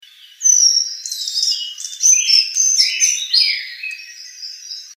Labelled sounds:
White-gorgeted Flycatcher (Anthipes monileger)
- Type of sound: song
- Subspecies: leucops
- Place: Bach Ma National Park, Vietnam
- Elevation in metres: 1000
- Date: 2010-03-15